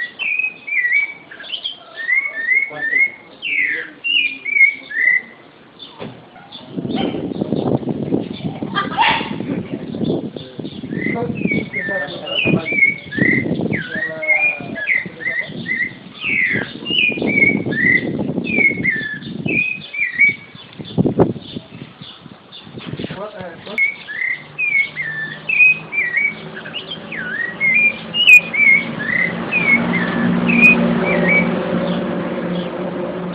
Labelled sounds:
Rufous-bellied Thrush (Turdus rufiventris)
- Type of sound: song